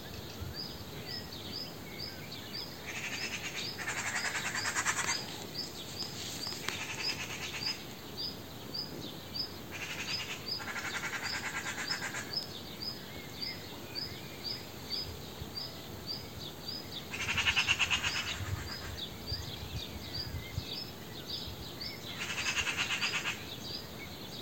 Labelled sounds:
Eurasian Magpie (Pica pica)
- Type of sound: alarm call